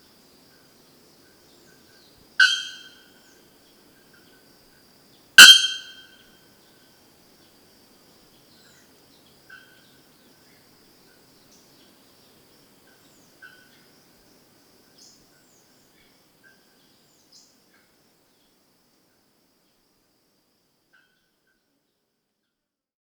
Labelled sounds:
Bare-throated Bellbird (Procnias nudicollis)